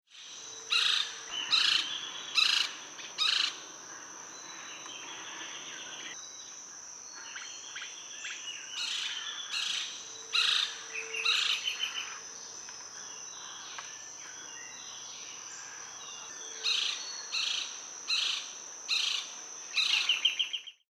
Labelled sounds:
Red-crowned Woodpecker (Melanerpes rubricapillus)
- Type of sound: call
- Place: Carara NP area, Puntarenas, Costa Rica
- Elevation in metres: 10
- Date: 2010-03-23 06:30